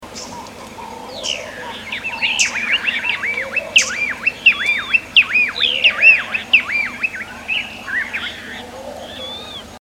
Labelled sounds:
Retz's Helmetshrike (Prionops retzii)
- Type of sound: call
- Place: Hoedspruit, South Africa
- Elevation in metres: 550
- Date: 2020-04-14 06:00